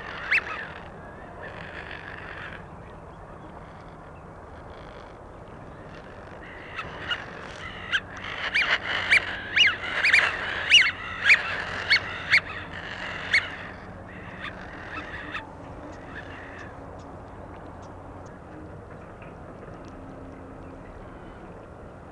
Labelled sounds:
Eurasian Wigeon (Mareca penelope)